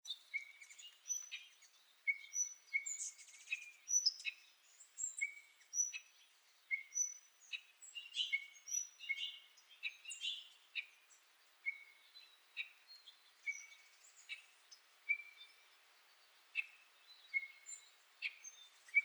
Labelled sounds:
Bullock's Oriole (Icterus bullockii)
- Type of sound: call
- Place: Portal, Arizona, United States
- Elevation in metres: 1400
- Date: 2011-07-16 13:03
- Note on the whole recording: sometimes these calls are given in almost song-like fashion, in terms of steady repetition